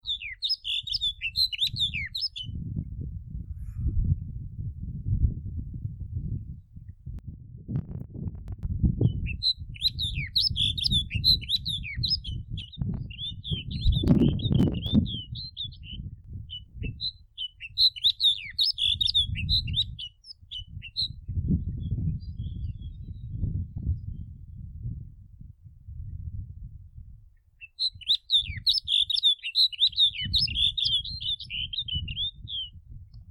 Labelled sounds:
Snow Bunting (Plectrophenax nivalis)
- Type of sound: song
- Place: Gambell, Nome, Alaska, United States
- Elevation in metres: 10
- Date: 2017-05-30 11:30